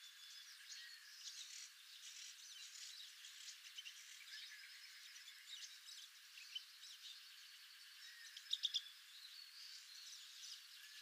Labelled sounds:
Pine Siskin (Spinus pinus)